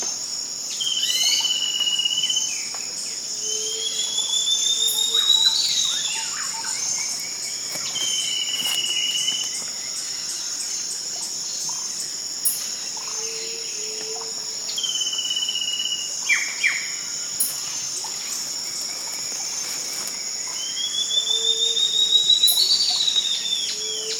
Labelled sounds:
Ocellated Antbird (Phaenostictus mcleannani)
- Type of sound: song
- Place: Cana, Darien Province, Panama
- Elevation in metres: 850
- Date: 2019-05-03 06:49